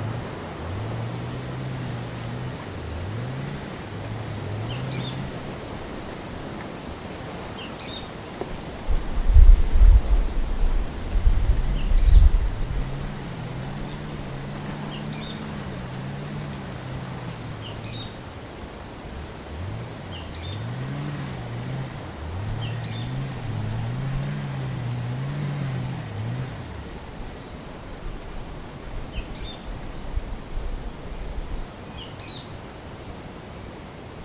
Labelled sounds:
Sooty-fronted Spinetail (Synallaxis frontalis)
- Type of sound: song